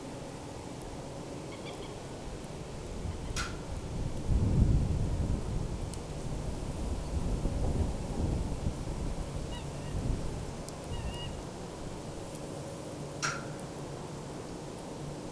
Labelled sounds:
Eurasian Coot (Fulica atra)
- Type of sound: nocturnal flight call
- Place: Moeskroen, Henegouwen, Waals Gewest, Belgium
- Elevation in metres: 30
- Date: 2020-04-18 00:02